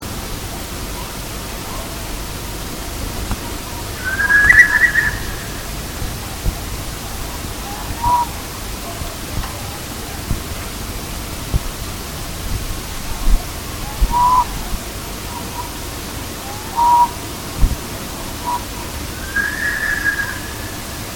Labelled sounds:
Western Barn Owl (Tyto alba)
- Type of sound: call
- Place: Strelcha, Strelcha, Pazardzik, Bulgaria
- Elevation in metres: 480
- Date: 2015-03-01 00:58